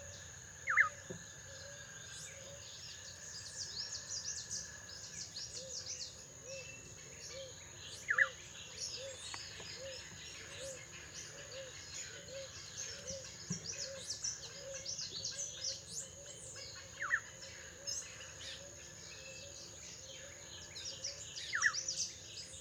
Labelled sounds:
Buff-breasted Wren (Cantorchilus leucotis)